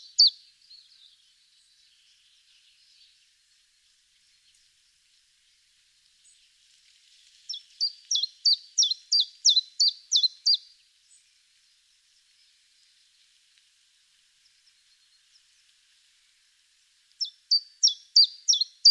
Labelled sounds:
Common Chiffchaff (Phylloscopus collybita)
- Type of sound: song